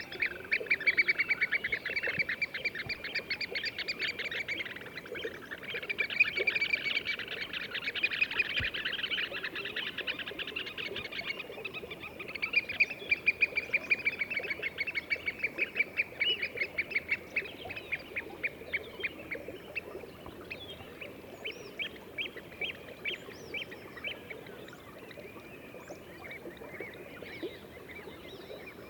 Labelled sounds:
Eurasian Oystercatcher (Haematopus ostralegus)
- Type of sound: piping display